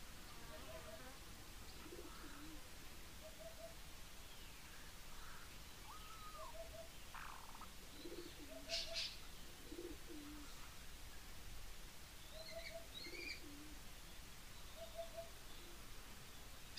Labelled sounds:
Lesser Kestrel (Falco naumanni)